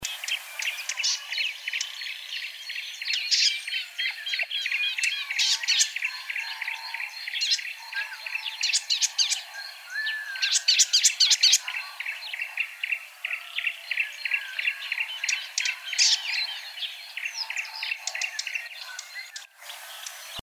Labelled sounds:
Variable Sunbird (Cinnyris venustus)
- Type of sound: call
- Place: Karatu, Manyara, Tanzania
- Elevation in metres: 1500
- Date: 2011-11-13 07:47